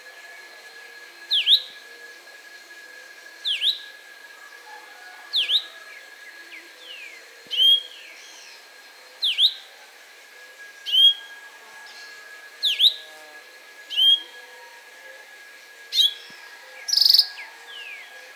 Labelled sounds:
Thick-billed Euphonia (Euphonia laniirostris)
- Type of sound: call
- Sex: male
- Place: Mana Dulce, Cundinamarca, Colombia
- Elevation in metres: 380
- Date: 2020-03-22 11:30
- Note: 3 different call types